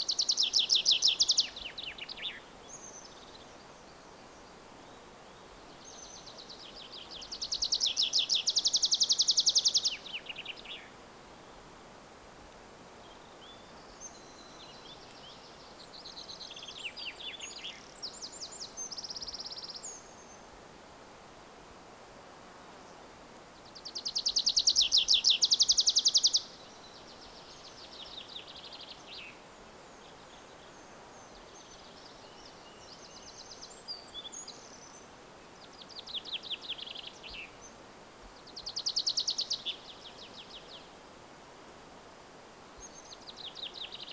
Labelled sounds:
Tree Pipit (Anthus trivialis)
- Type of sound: song